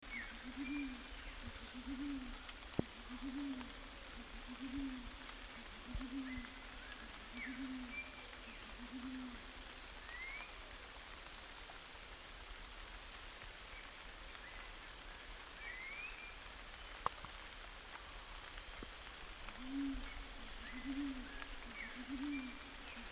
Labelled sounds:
Zoe's Imperial Pigeon (Ducula zoeae)
- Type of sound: song
- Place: Kali Muyu river, Boven Digoel, Papua, Indonesia
- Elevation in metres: 50
- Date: 2012-10-09 08:22